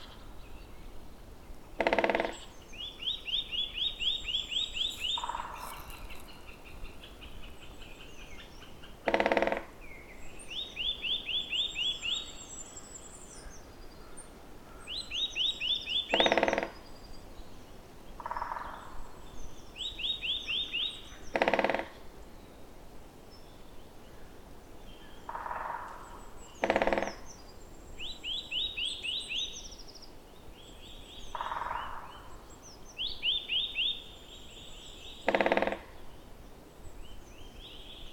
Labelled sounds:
Great Spotted Woodpecker (Dendrocopos major)
- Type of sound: drumming